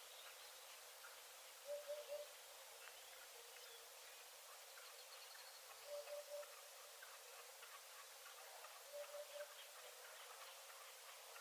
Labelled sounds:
Common Kestrel (Falco tinnunculus)